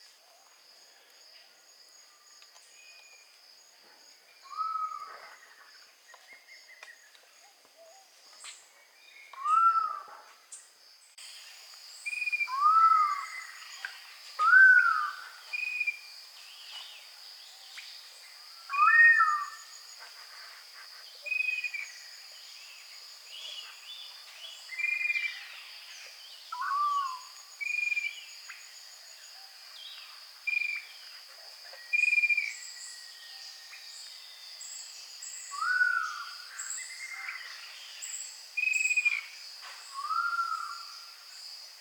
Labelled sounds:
Screaming Piha (Lipaugus vociferans)